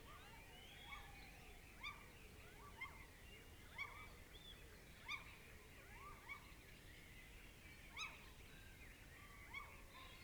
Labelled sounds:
Little Owl (Athene noctua)
- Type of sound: alarm call, call, song
- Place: Ryedale District, (near Helperthorpe), North Yorkshire, England, United Kingdom
- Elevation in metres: 70
- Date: 2017-03-26 05:41
- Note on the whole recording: Little owl calls ... not filtered ... open lavalier mics clipped to hedgerow ... edited from longer unattended recording ... background noise and well over modulated ... recorded close to little owl nest site